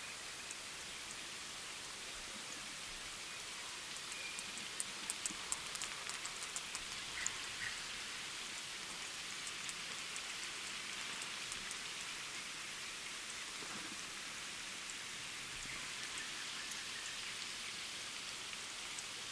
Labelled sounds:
Common Noctule (Nyctalus noctula)